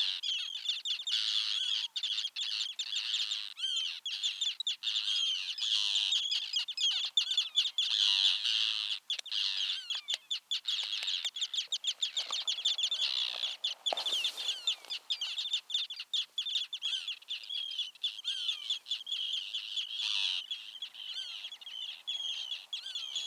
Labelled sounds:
Arctic Tern (Sterna paradisaea)
- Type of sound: flight call